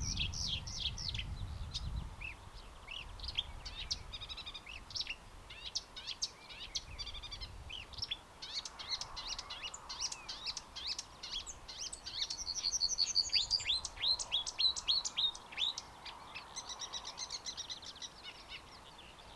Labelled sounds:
Marsh Warbler (Acrocephalus palustris)
- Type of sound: song